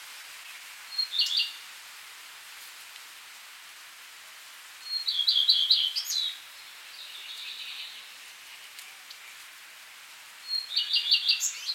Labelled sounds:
Common Redstart (Phoenicurus phoenicurus)
- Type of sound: song
- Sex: male
- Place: Senamiesčio seniūnija (near Vilnius), Vilnius city municipality, Vilnius County, Lithuania
- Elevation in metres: 100
- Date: 2014-06-25 20:49
- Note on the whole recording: Recording has a bit of noise since was done the side of a street, so passed a highpass filter to clear it up a bit